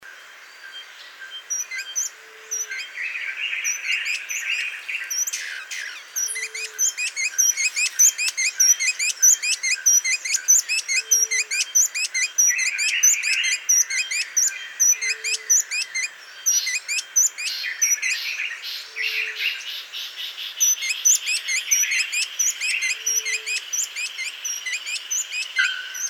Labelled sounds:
Dusky-throated Hermit (Phaethornis squalidus)
- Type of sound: song
- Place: Intervales State Park. Carmo road, Brazil
- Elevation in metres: 600
- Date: 2003-10-29 10:21
- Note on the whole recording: At Carmo. Humid forest. A single bird at a known lek in dense bamboo. The bird was preening and singing alternately. Other birds were seen but only this one vocalized